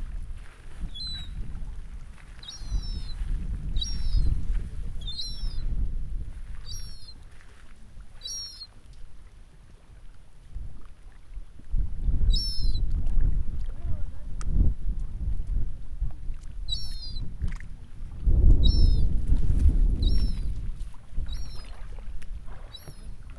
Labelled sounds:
Yellow-legged Gull (Larus michahellis)
- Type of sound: begging call